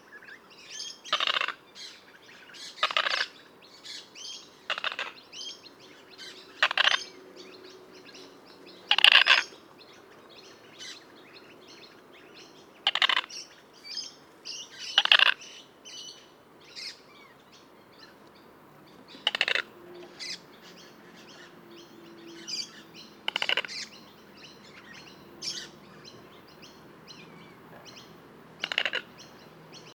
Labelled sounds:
Tasmanian Nativehen (Tribonyx mortierii)
- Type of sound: call